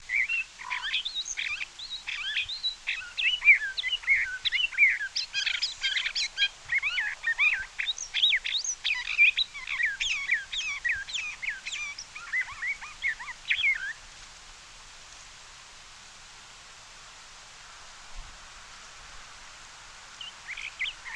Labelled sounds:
Bendire's Thrasher (Toxostoma bendirei)
- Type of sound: song
- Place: Sulphur springs valley, AZ, United States
- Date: 2007-02-18 12:05
- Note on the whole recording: ID certainty 100%. (Archiv. tape 500 side A track 365 seq. A)